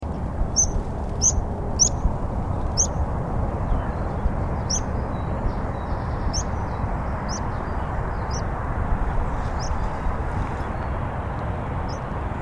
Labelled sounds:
Water Pipit (Anthus spinoletta)
- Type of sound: flight call
- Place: Vaires, France
- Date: 2011-03-05